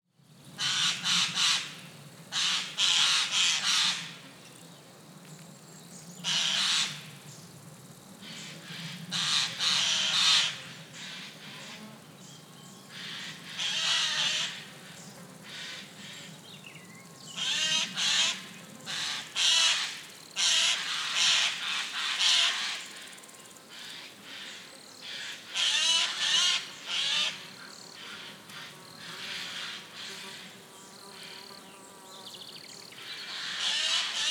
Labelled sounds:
Eurasian Jay (Garrulus glandarius)
- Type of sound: call
- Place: Sceautres, Ardèche, Auvergne-Rhône-Alpes, France
- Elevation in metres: 480
- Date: 2022-10-02 13:25
- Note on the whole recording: High-pass filtered. d100 + clippy em272